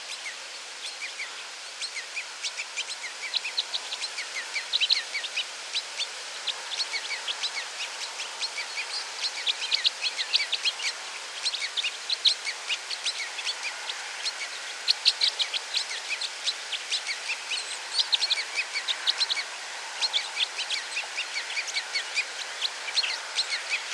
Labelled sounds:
Red Crossbill (Loxia curvirostra)
- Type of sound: call
- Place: Miesbach (near Bayrischzell), Oberbayern, Bayern, Germany
- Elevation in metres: 850
- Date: 2019-05-30 08:00